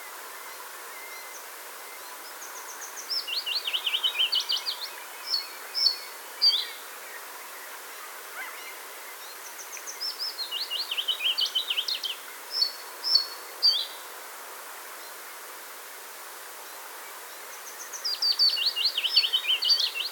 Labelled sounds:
Willow Warbler (Phylloscopus trochilus)
- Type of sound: song